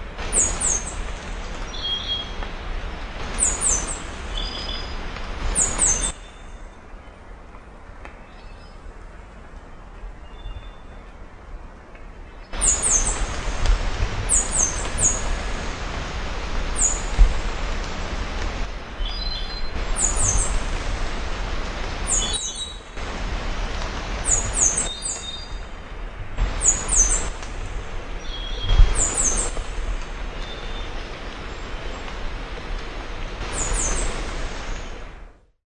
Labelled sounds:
Olive Finch (Arremon castaneiceps)
- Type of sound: song